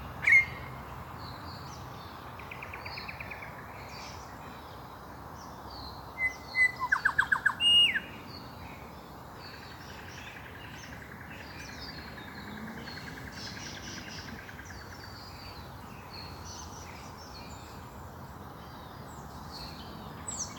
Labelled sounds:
Grey Shrikethrush (Colluricincla harmonica)